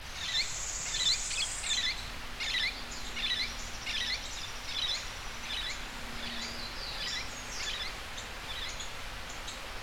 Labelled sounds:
Pileated Parrot (Pionopsitta pileata)
- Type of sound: call
- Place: Sao Francisco de Paula, Rio Grande do Sul, Brazil
- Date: 2005-08-05 07:15
- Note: ID certainty 90%. (Archiv. tape 380 side B track 11 seq. A)